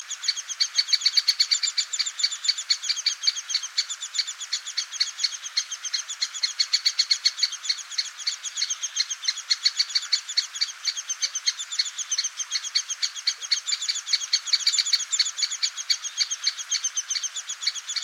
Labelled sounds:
Lesser Spotted Woodpecker (Dryobates minor)
- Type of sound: begging call, call
- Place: Øvre Dividalen NP, Målselv, Troms, Norway
- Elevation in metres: 360
- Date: 2015-06-27 13:30
- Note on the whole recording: Zoom H6 Telinga PRO-X stereo